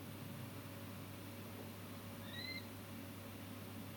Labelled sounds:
Little Grebe (Tachybaptus ruficollis)
- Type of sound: nocturnal flight call
- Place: Payerne, Broye-Vully, Vaud, Switzerland
- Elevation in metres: 460
- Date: 2020-04-29 01:00